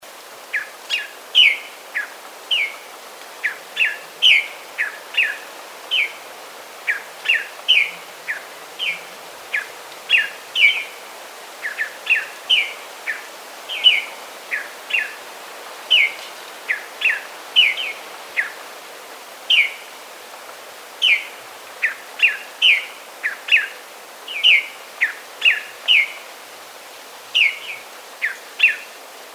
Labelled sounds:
Yellow-tailed Oriole (Icterus mesomelas)
- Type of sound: song
- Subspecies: taczanowskii
- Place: Sozoranga, Loja, Ecuador
- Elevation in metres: 1600
- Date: 2001-09-29 14:00
- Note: Song from a pair